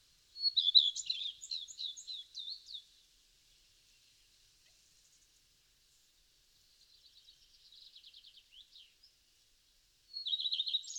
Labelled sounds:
Common Redstart (Phoenicurus phoenicurus)
- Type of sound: song
- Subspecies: phoenicurus
- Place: Saint-Bauzille-de-Putois, Hérault, Occitanie, France
- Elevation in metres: 280
- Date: 2019-05-12 12:00